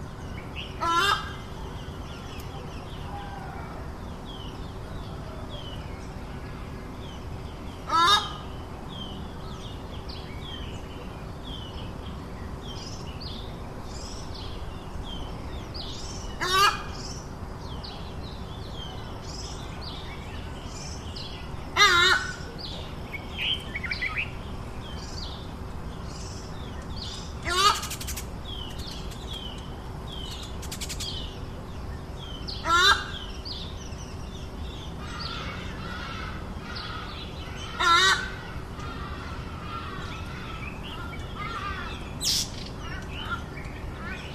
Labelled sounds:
Hadada Ibis (Bostrychia hagedash)
- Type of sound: call